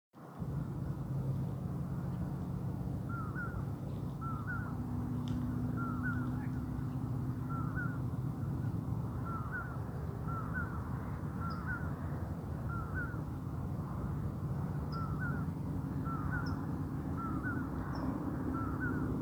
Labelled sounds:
Common Poorwill (Phalaenoptilus nuttallii)
- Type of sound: song
- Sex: male
- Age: adult
- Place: Claremont, Los Angeles County, California, United States
- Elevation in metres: 550
- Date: 2021-08-15 20:00
- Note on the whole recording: Hot weather. At dusk quite a number of poorwills started calling from all sides of me, so I slowly turned my shotgun microphone in different directions to document the number of them all around me